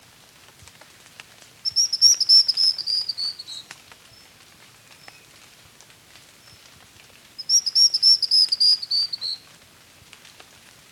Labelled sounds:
Squamate Antbird (Myrmoderus squamosus)